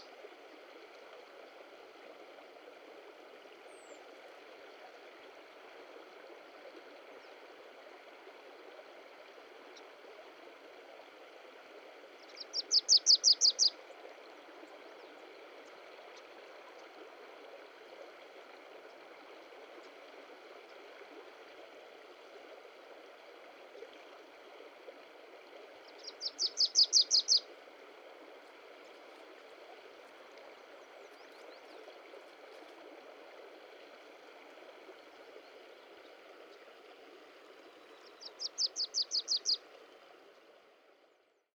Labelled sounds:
Wilson's Warbler (Cardellina pusilla)
- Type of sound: song